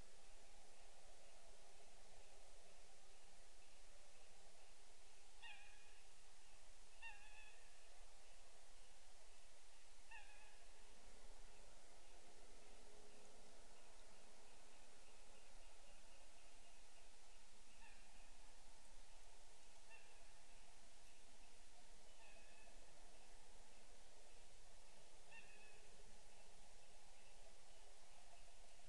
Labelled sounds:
Eurasian Coot (Fulica atra)
- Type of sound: nocturnal flight call